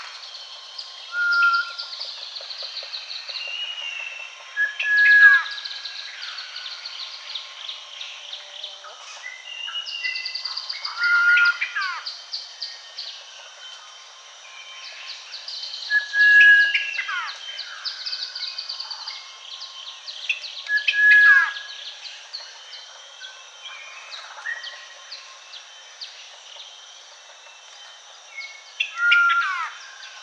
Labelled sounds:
Brown Illadopsis (Illadopsis fulvescens)
- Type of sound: song
- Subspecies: ugandae
- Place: Makerere University Biological Field Station, Kyenjojo, Western Region, Uganda
- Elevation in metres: 1500
- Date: 2013-03-01 07:00
- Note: Two birds together